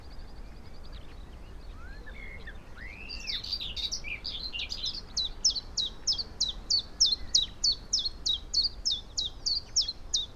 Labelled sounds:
Common Chiffchaff (Phylloscopus collybita)
- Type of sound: call, song
- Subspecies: collybita
- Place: Ryedale District (near Helperthorpe), North Yorkshire, England, United Kingdom
- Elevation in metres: 80
- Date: 2022-05-26 05:34